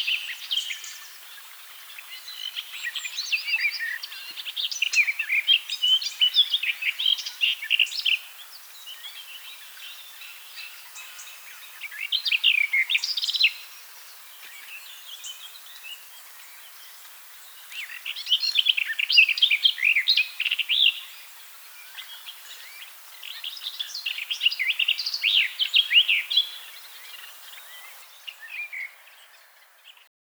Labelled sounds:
Garden Warbler (Sylvia borin)
- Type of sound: song